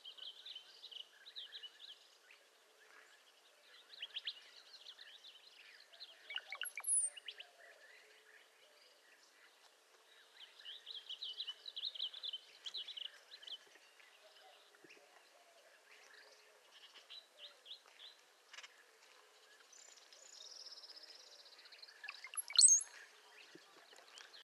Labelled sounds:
Brown-headed Cowbird (Molothrus ater)
- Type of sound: song